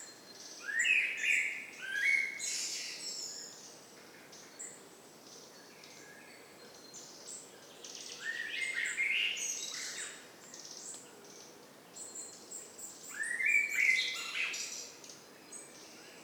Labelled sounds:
Common Blackbird (Turdus merula)
- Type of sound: song